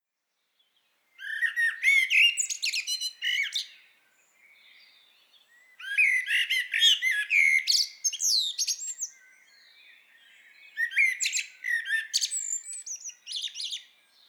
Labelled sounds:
Common Blackbird (Turdus merula)
- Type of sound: song
- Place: Essen-Werden, Ruhrgebiet, Nordrhein-Westfalen, Germany
- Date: 2018-03-24 04:44